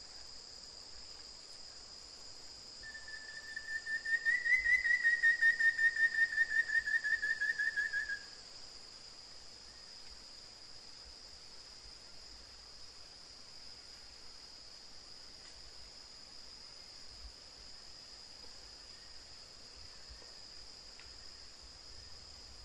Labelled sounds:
Rufous-fronted Antthrush (Formicarius rufifrons)
- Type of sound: song